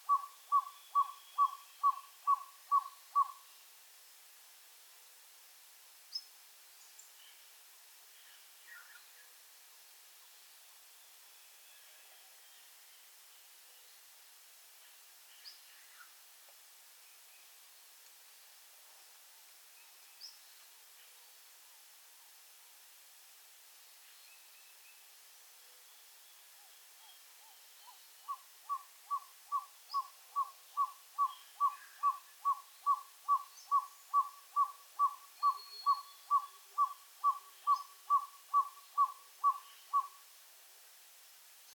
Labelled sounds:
Black-tailed Trogon (Trogon melanurus)
- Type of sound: song